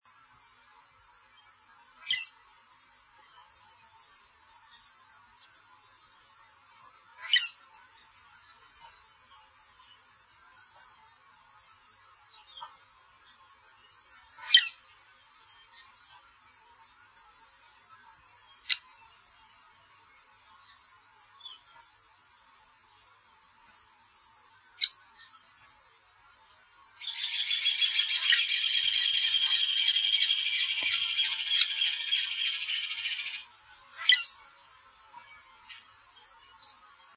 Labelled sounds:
Screaming Cowbird (Molothrus rufoaxillaris)
- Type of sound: call, song
- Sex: male
- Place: Cafayate, Cafayate, Salta, Argentina
- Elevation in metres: 1600
- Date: 2005-09-19 11:00
- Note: Songs and two calls of a solitary male perched in low trees near an irrigation channel